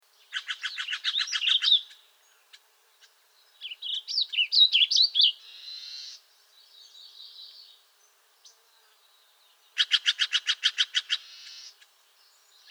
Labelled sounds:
Steller's Jay (Cyanocitta stelleri)
- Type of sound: call
- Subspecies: macrolopha
- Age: adult
- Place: Blue Lookout Road, White Mountains, Greenlee County, Arizona, United States
- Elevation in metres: 2800
- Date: 2020-05-28 06:57
- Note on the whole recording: single bird calling from interior perches of conifers, departing with the Warbling Vireo in pursuit